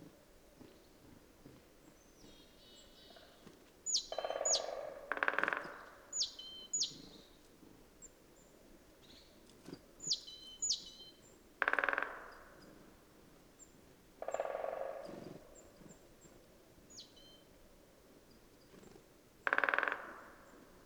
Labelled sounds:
Great Spotted Woodpecker (Dendrocopos major)
- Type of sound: drumming